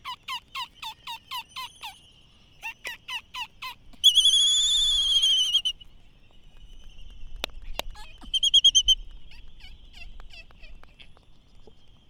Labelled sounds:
Laysan Albatross (Phoebastria immutabilis)